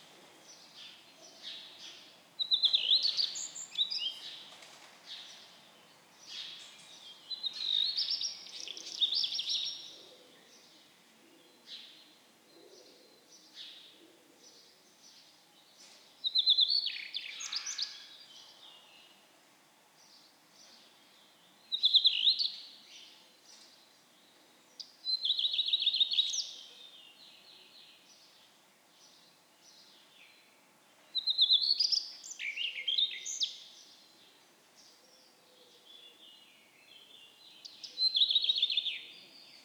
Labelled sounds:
Common Redstart (Phoenicurus phoenicurus)